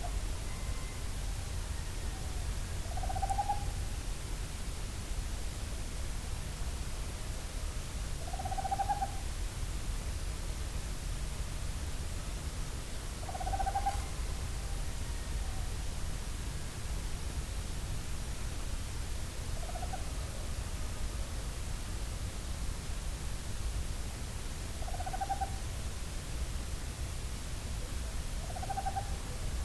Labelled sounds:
Tropical Screech Owl (Megascops choliba)
- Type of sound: song